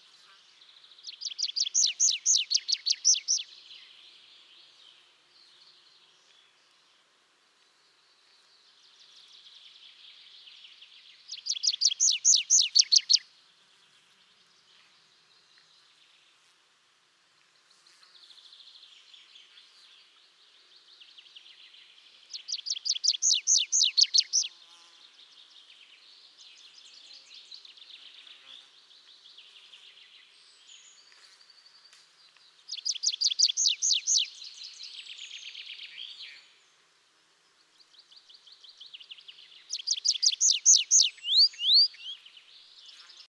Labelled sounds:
Tree Pipit (Anthus trivialis)
- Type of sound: song